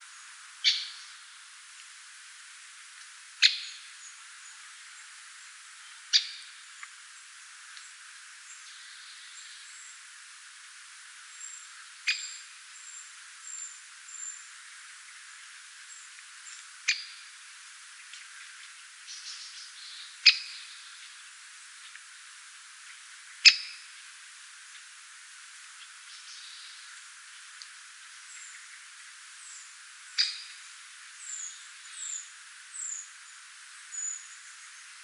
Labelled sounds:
Great Spotted Woodpecker (Dendrocopos major)
- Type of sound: call
- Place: Siebentischwald, Augsburg, Bavarian Swabia, Bavaria, Germany
- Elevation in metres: 500
- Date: 2014-10-25 09:30